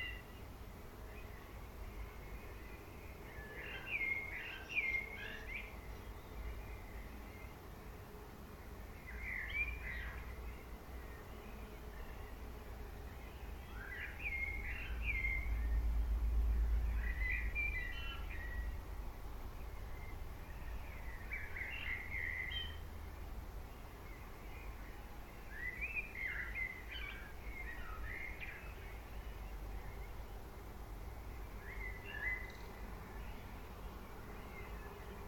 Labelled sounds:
Common Blackbird (Turdus merula)
- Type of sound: song